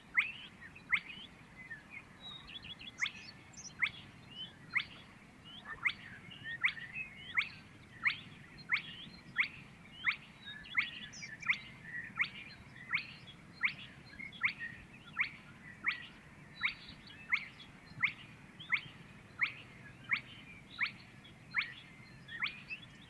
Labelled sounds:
Spotted Crake (Porzana porzana)
- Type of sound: song